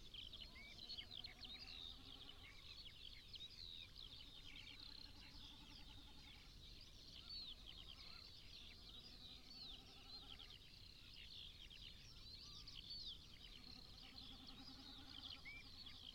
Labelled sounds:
Common Snipe (Gallinago gallinago)